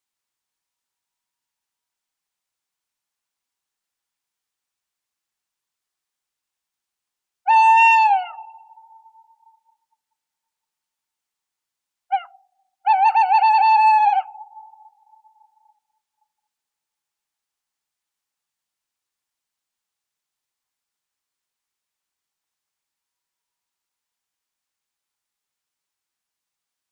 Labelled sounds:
Tawny Owl (Strix aluco)
- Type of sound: song